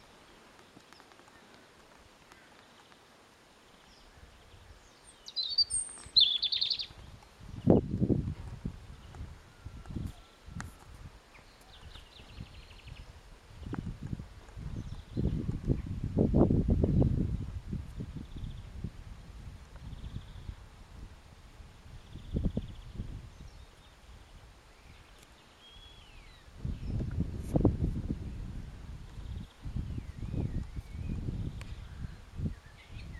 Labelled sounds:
European Robin (Erithacus rubecula)
- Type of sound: song